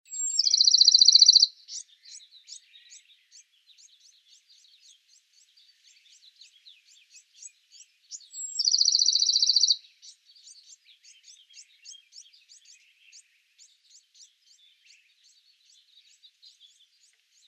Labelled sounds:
Bewick's Wren (Thryomanes bewickii)
- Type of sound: song
- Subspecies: eremophilus
- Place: Portal, Arizona, United States
- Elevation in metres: 1400
- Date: 2015-05-02 05:21
- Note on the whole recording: singing from medium height in a clump of junipers and sycamores; moved off and started giving a more typical song than the dawn straight trill, a song with soft intro notes at the start; song before sunrise